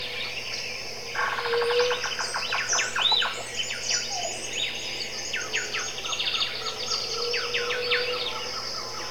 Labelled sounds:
Great Antshrike (Taraba major)
- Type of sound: call
- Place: Canoabo area, Carabobo, Venezuela
- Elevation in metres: 200
- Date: 1996-08-14
- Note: ID certainty 100%. (Archiv. tape 46 side A track 40 seq. C)